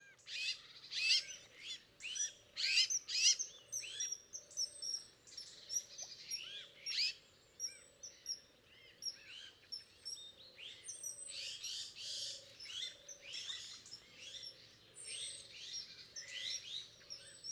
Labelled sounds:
Common Kingfisher (Alcedo atthis)
- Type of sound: call
- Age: adult
- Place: Campo Arañuelo (near La Herguijuela), Cáceres, Extremadura, Spain
- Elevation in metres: 240
- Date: 2023-06-06 08:30
- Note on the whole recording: Calls of kingfisher perched on a tree next to the Tietar river. Background: Flock of Cyanopica cooki, Streptopelia turtur, Erithacus rubecula